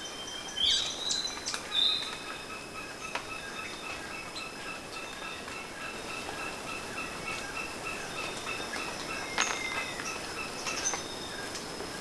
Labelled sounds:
Choco Tapaculo (Scytalopus chocoensis)
- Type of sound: song